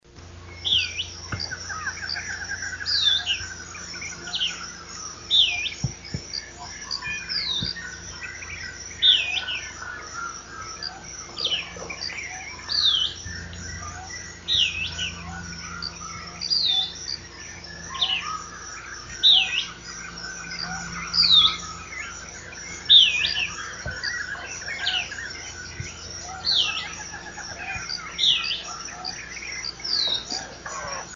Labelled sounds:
Greenish Elaenia (Myiopagis viridicata)
- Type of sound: song
- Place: Icapuí, Ceará State, Brazil
- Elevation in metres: 30
- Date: 2005-05-28